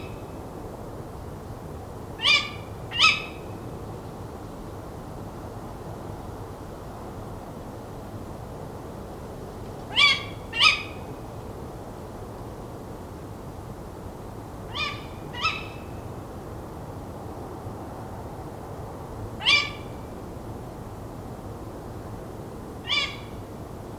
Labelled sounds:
Tawny Owl (Strix aluco)
- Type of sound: call